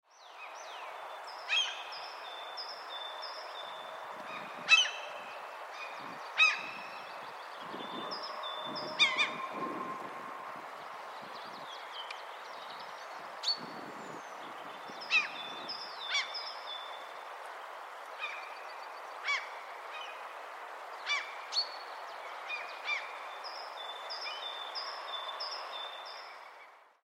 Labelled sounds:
Common Gull (Larus canus)
- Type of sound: flight call
- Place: Kopparnäs, Inkoo, Uusimaa, Finland
- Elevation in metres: 10
- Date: 2015-05-01 12:25
- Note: Flying over forest